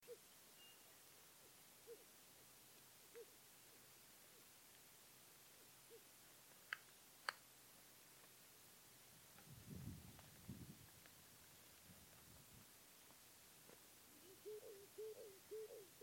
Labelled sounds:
Spinifex Pigeon (Geophaps plumifera)
- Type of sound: song
- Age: adult
- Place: Lake Argyle, Shire of Wyndham-East Kimberley, Western Australia, Australia
- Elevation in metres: 150
- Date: 2023-07-02 10:30
- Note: A bird calling from the ground between spinifex plants